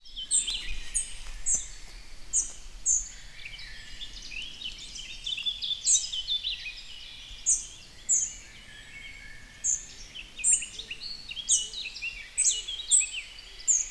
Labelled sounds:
Spotted Flycatcher (Muscicapa striata)
- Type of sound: song
- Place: Northaw, Herts, United Kingdom
- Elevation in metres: 120
- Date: 2023-06-05 06:44